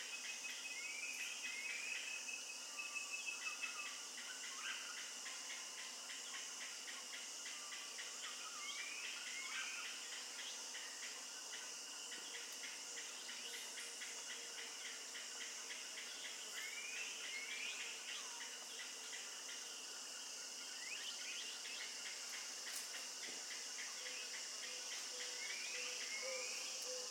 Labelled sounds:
Honeyguide Greenbul (Baeopogon indicator)
- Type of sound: call
- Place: Kumasi magazine (near Trohwe), Atebubu-Amantin, Bono East Region, Ghana
- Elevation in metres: 120
- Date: 2023-01-05 15:30